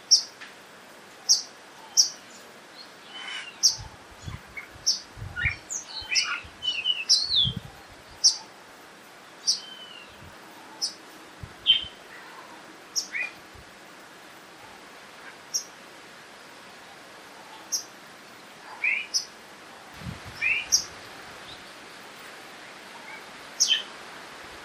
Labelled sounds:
Variable Oriole (Icterus pyrrhopterus)
- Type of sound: song